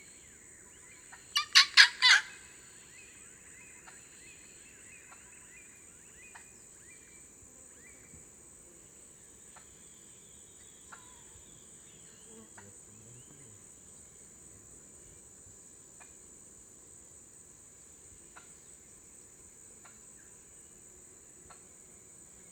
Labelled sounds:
Red-throated Caracara (Ibycter americanus)